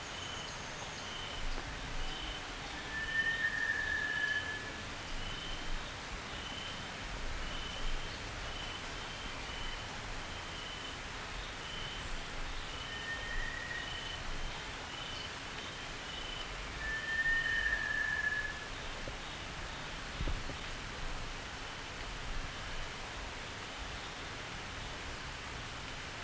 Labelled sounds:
Little Tinamou (Crypturellus soui)
- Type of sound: song